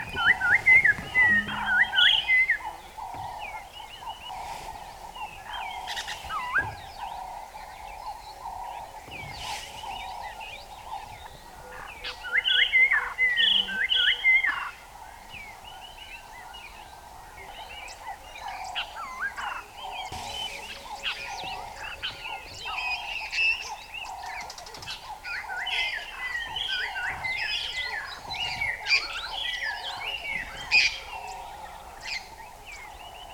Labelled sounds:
Collared Palm Thrush (Cichladusa arquata)
- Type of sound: call
- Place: Nanzhila plains, Kafue National Park, Southern Province, Zambia
- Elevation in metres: 1000
- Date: 2022-05-17 08:00